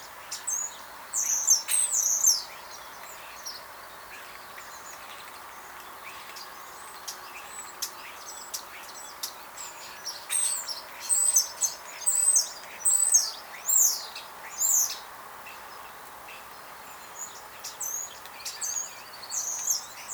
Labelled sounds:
Common Starling (Sturnus vulgaris)